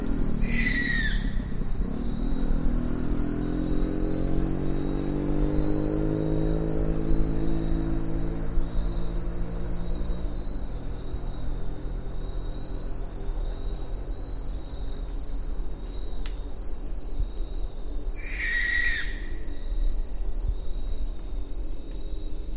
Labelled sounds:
Eastern Barn Owl (Tyto javanica)
- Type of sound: call
- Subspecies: sumbaensis
- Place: Km 70, Lewa-Waikabubak Hwy, Sumba, Indonesia
- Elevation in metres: 500
- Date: 2014-07-26 18:44
- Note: Calls near nesting hole